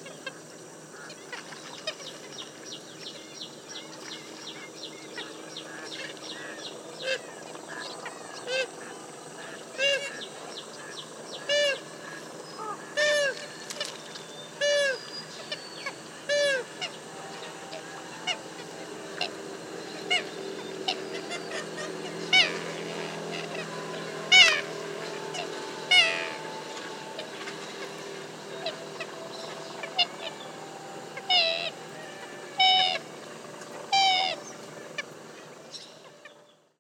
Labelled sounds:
Grey-headed Swamphen (Porphyrio poliocephalus)
- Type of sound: call